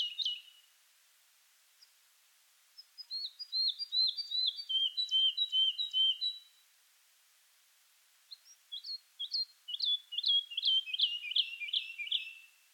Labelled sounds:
Woodlark (Lullula arborea)
- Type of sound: song